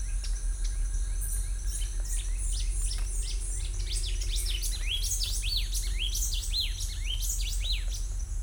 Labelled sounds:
Grey-headed Tanager (Eucometis penicillata)
- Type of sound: song
- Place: Pipeline Road, Soberania National Park, Panama
- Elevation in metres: 70
- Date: 2017-06-01 08:10